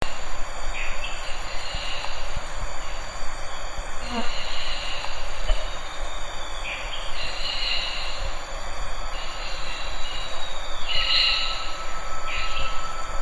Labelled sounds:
Dwarf Tyrant-Manakin (Tyranneutes stolzmanni)
- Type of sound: call
- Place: Ramal Seringal Cachoeira, Xapuri, Acre, Brazil
- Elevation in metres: 260
- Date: 2013-06-24 06:30